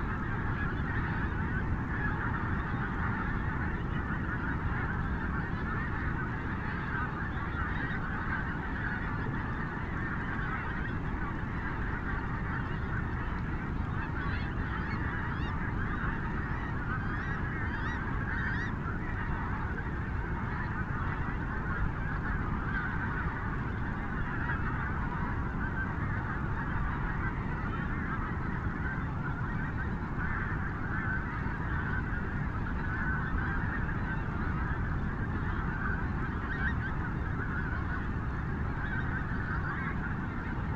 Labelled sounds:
Pink-footed Goose (Anser brachyrhynchus)